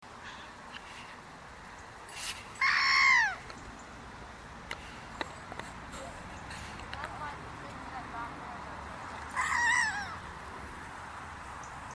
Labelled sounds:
Black-headed Gull (Chroicocephalus ridibundus)
- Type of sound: call
- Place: Genneper Parken, Eindhoven, Noord-Brabant, Netherlands
- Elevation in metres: 20
- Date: 2015-09-15 11:54